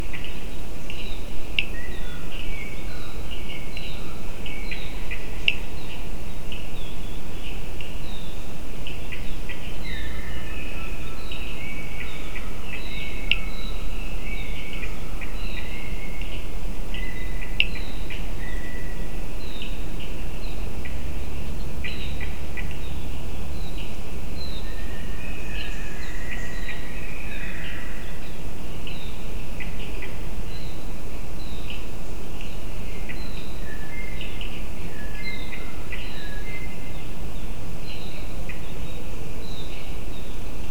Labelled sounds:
Palani Laughingthrush (Montecincla fairbanki)
- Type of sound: song
- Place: Kodaikanal, Dindigul, Tamil Nadu, India
- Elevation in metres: 2100
- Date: 2018-08-13 13:00